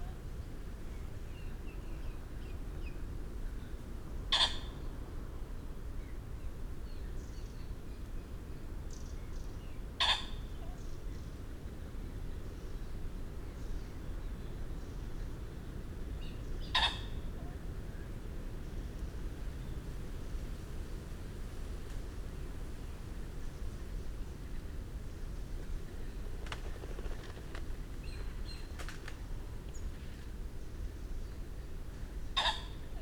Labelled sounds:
Common Pheasant (Phasianus colchicus)
- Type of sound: call